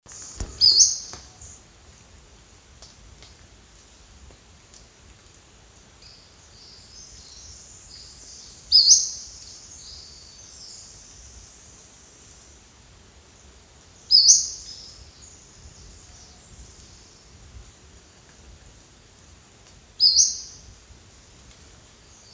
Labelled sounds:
Pacific-slope Flycatcher (Empidonax difficilis)
- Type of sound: call
- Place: Dora Ridge Road, Dora, Coos County, Oregon, United States
- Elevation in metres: 190
- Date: 2021-07-06 10:48